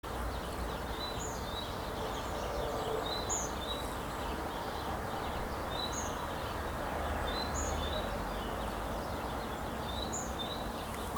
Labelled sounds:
Great Tit (Parus major)
- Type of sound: call
- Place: Petriano, Provincia di Pesaro e Urbino, Marche, Italy
- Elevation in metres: 190
- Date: 2017-02-18 11:30
- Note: In a little wood near country and houses